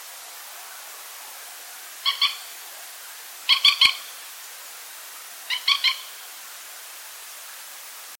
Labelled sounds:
Common Moorhen (Gallinula chloropus)
- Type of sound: flight call, nocturnal flight call
- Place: Farncombe, Surrey, England, United Kingdom
- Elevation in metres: 40
- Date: 2020-04-12 00:40